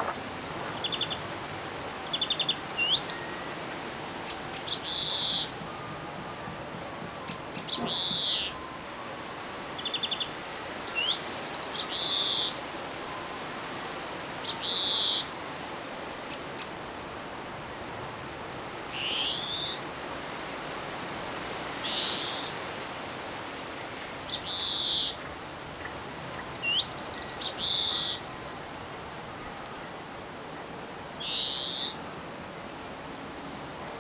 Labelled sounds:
European Greenfinch (Chloris chloris)
- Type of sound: song